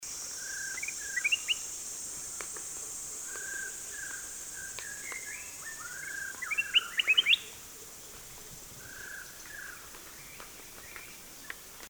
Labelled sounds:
Flame-throated Bulbul (Rubigula gularis)
- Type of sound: call
- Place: Usoda, Uttara Kannada, Karnataka, India
- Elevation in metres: 600
- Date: 2014-05-07 16:30